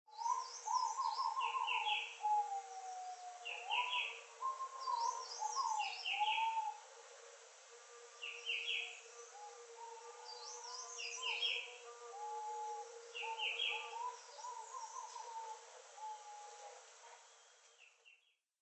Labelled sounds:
Wedge-tailed Green Pigeon (Treron sphenurus)
- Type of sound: call
- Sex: male
- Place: Hanifl Centre, Landour (Mussoorie), Uttarakhand, India
- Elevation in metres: 2100
- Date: 2017-05-20 07:30
- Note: Male bird seen to be calling from ~15m away. Second bird (unseen) answering. Both birds in Banj Oak (Quercus leucotrichophora) forest on a steep slope. Himalayan Shrike-Babbler (Pteruthius ripleyi) and Grey-hooded Warbler (Phylloscopus xanthoschistos) calling in the background